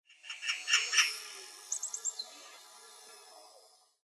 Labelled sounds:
Japanese Tit (Parus minor)
- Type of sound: call
- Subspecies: commixtus
- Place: Dongping Mountain Park, Xiamen, Fujian, China
- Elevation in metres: 200
- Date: 2020-08-02 08:30